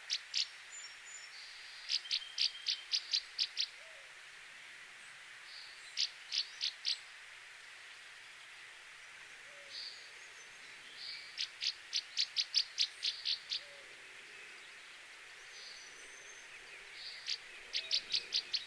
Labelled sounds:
Northern Rough-winged Swallow (Stelgidopteryx serripennis)
- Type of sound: call